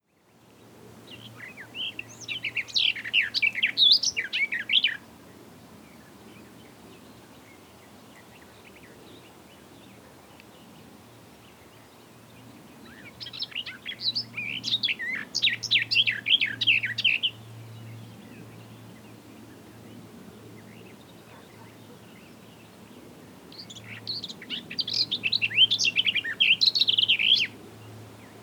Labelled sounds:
Garden Warbler (Sylvia borin)
- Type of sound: song
- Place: Ludwigsburg (near Eberdingen), Stuttgart, Baden-Württemberg, Germany
- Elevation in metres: 360
- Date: 2018-05-01 09:45
- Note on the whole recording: Hidden in field hedge, surrounded by farmland. Windy. High-pass filter 75 Hz 48 dB, 500 Hz 6 dB